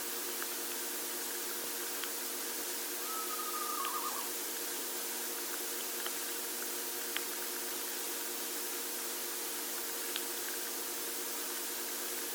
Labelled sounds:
Eastern Screech Owl (Megascops asio)
- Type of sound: song